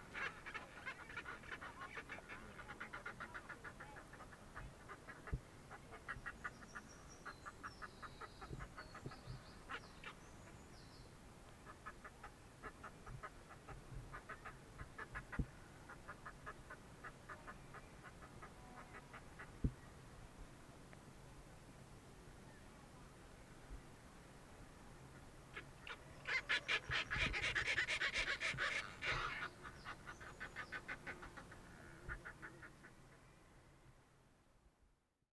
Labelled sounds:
Northern Fulmar (Fulmarus glacialis)
- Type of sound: call